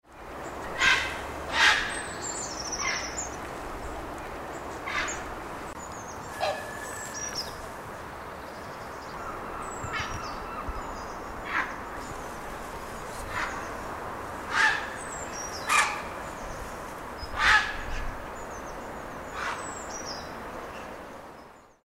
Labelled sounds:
Grey Heron (Ardea cinerea)
- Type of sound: call
- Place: Hoge weg, Den Haag, ZH, Netherlands
- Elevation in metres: 12
- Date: 2011-02-20 08:40